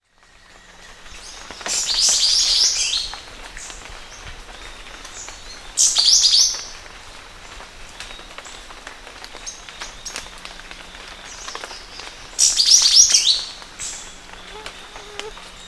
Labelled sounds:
Black-faced Grosbeak (Caryothraustes poliogaster)
- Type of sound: call
- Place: Chan Chich Lodge, Belize
- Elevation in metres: 140
- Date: 2014-12-27 07:01